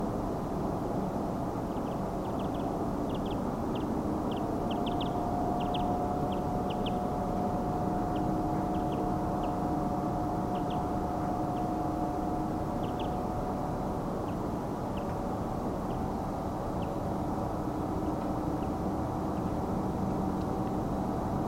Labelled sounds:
European Greenfinch (Chloris chloris)
- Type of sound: nocturnal flight call
- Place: Mouroux, Seine-et-Marne, Île-de-France, France
- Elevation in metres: 140
- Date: 2023-04-04 02:30